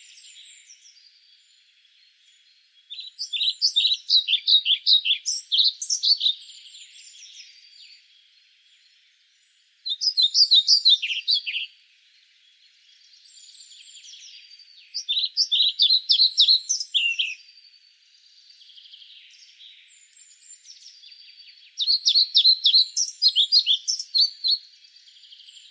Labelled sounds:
European Pied Flycatcher (Ficedula hypoleuca)
- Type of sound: song